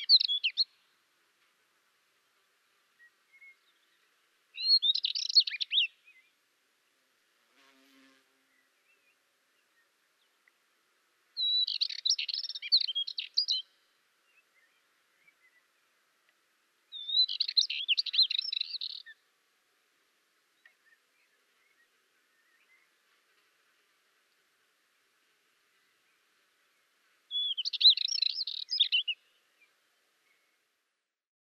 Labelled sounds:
Spectacled Warbler (Curruca conspicillata)
- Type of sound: song